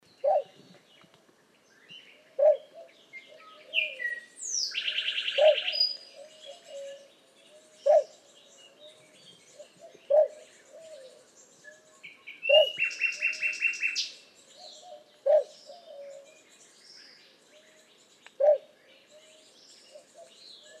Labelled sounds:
Russet-crowned Motmot (Momotus mexicanus)
- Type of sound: call
- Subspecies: vanrossemi
- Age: juvenile
- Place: Arroyo Uvalama, Álamos, Sonora, Mexico
- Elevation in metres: 400
- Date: 2018-07-19 07:01
- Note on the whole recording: adult calls near the nest at the start, then frog-like calls believed to be young in the nest hole (out of sight), and various woodpecker like tapping thought to be something like prey (food was being brought to the area of the apparent nest) being whacked or pounded or pecked on; "No 2" as this pair is different from bird(s) recorded before 6 a.m. here; 2nd of two recordings of this territory (the other is XC446500); same loud Sinaloa Wren in the foreground